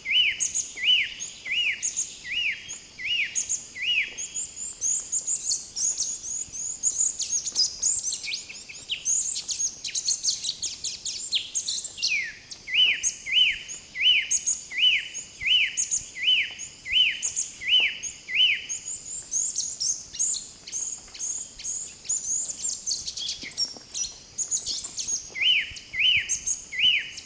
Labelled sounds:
Ochre-breasted Tanager (Chlorothraupis stolzmanni)
- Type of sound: song